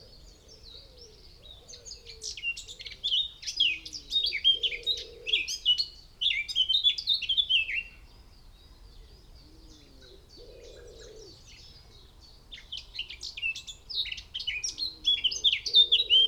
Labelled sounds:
Eurasian Blackcap (Sylvia atricapilla)
- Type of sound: song